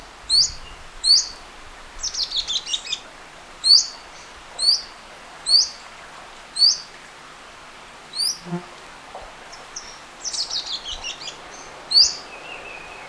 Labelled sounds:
Salvadori's Antwren (Myrmotherula minor)
- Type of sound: alarm call, song
- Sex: male
- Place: Santo André, Santo André, São Paulo, Brazil
- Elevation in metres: 900
- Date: 2019-08-10 09:30